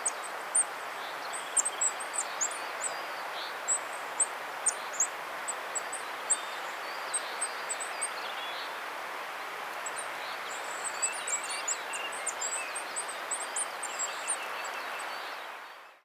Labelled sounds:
Coal Tit (Periparus ater)
- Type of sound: call